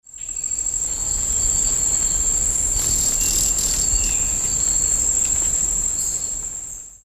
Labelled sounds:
White-bearded Manakin (Manacus manacus)
- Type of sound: wing flutter
- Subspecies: bangsi
- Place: Esmeraldas: Playa de Oro, village and vicinity, Río Santiago, Ecuador
- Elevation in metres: 60
- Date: 1997-04-16